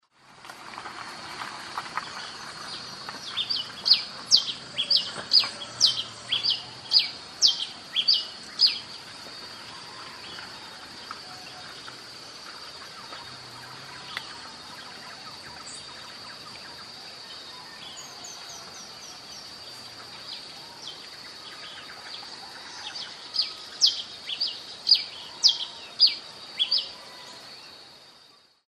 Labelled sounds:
Red Pileated Finch (Coryphospingus cucullatus)
- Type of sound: song
- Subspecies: fargoi
- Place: Sucúa, Morona Santiago, Ecuador
- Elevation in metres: 850
- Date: 2018-09-22 06:00